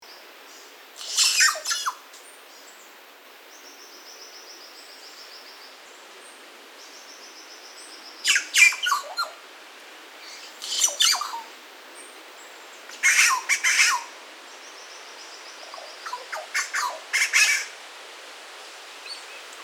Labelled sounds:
Yellow-rumped Cacique (Cacicus cela)
- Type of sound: song
- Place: middle Bayano River valley, Panama province, Panama
- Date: 2009-03-18 13:00